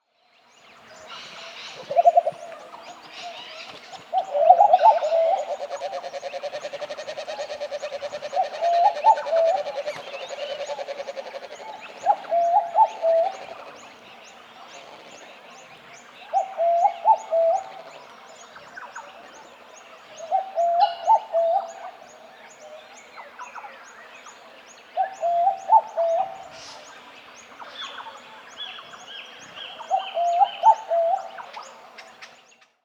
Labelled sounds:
Bar-shouldered Dove (Geopelia humeralis)
- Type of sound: call, song
- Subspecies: inexpectata
- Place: Twelve Mile Lagoon, Lakefield National Park, Queensland, Australia
- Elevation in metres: 50
- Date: 2018-09-04 08:00